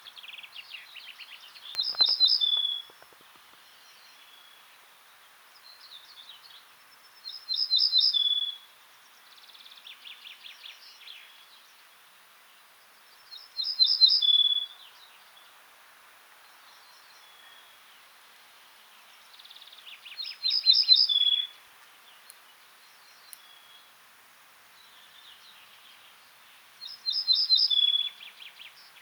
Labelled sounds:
Ortolan Bunting (Emberiza hortulana)
- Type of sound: song
- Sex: male
- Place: Gmina Lipno (near Wilkowice), leszczyński, Greater Poland Voivodeship, Poland
- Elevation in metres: 110
- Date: 2022-05-15 12:30